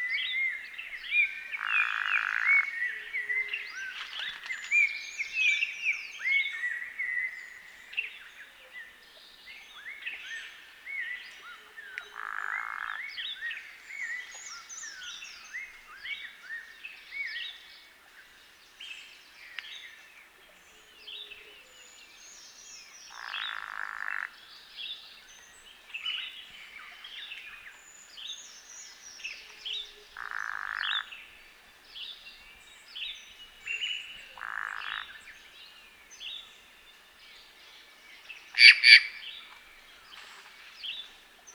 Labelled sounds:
Green Jay (Cyanocorax luxuosus)
- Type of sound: call